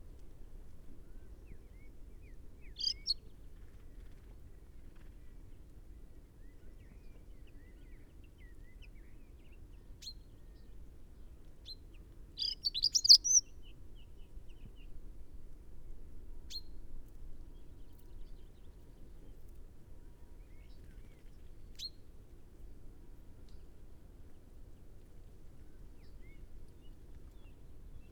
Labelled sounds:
Dunnock (Prunella modularis)
- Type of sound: song
- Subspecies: modularis
- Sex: male
- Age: adult
- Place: Ryedale District (near Helperthorpe), North Yorkshire, England, United Kingdom
- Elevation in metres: 80
- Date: 2020-03-30 06:39
- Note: Dunnock song ... dpa 4060s in parabolic to MixPre3 ... not filtered ... background noise ... rain